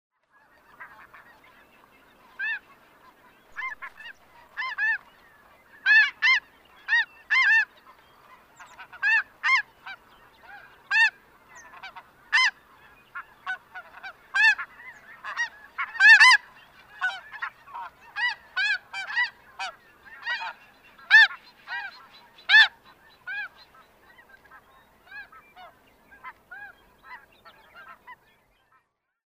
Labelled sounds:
Snow Goose (Anser caerulescens)
- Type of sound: flight call
- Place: Vendel Road, Salton Sea NWR, Brawley, Imperial County, California, United States
- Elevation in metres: -70
- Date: 2018-01-19 11:18
- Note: three in flight over geese flock on field